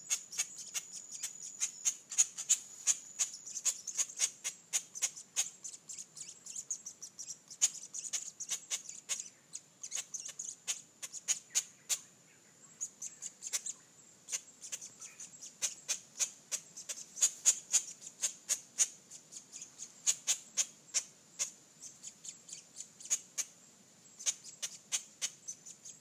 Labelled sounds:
Fiji Shrikebill (Clytorhynchus vitiensis)